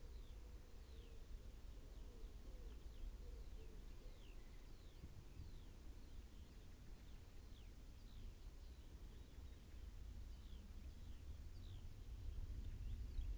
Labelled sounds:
Willow Warbler (Phylloscopus trochilus)
- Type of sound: song